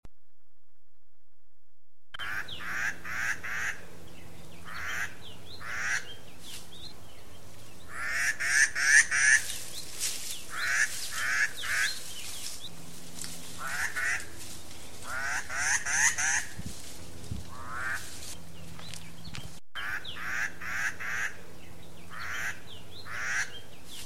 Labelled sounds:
Grey Butcherbird (Cracticus torquatus)
- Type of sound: alarm call
- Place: Hervey Bay Qld, Australia
- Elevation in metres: 11
- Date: 2011-09-30 13:25
- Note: Up close + personal confronting a 1.5m goanna who in time moves on to GB persist haggling. Hervey Bay Botanical Gardens